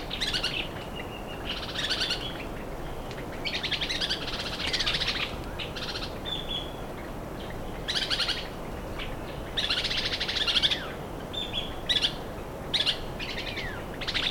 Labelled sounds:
Western Fire-eye (Pyriglena maura)